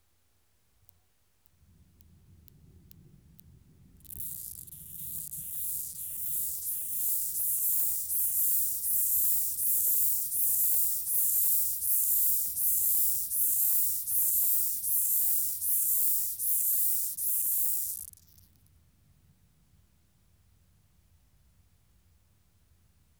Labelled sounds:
Stripe-winged Grasshopper (Stenobothrus lineatus)
- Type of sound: calling song, rivalry song
- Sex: male
- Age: adult
- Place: N.P. De Hoge Veluwe, De Plijmen, Netherlands
- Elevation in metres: 35
- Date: 1993-07-24
- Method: studio recording
- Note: mic-att, h.pass, 3m, roep, stoor en sprongen, 26°C, setting:3